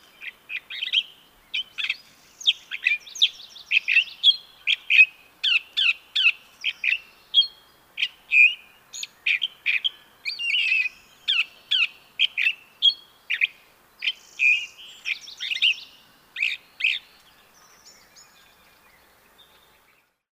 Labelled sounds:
California Thrasher (Toxostoma redivivum)
- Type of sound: song